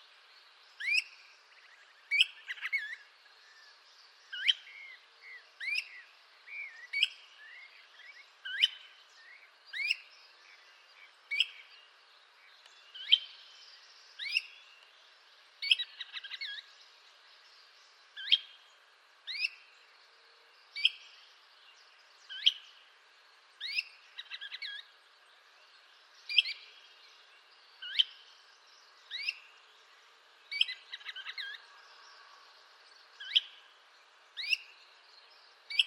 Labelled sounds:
Nutting's Flycatcher (Myiarchus nuttingi)
- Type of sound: dawn song